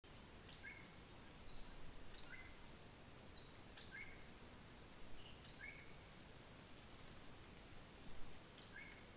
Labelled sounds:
Groove-billed Ani (Crotophaga sulcirostris)
- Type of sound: song
- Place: Loja, Ecuador
- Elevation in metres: 480
- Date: 2014-04-18 15:00